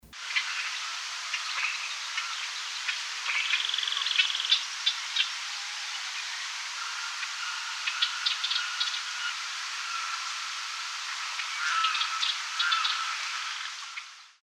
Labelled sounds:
Ticking Doradito (Pseudocolopteryx citreola)
- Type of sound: second song?
- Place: Rio Carapari, Tartagal, Salta, Argentina
- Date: 2005-09-10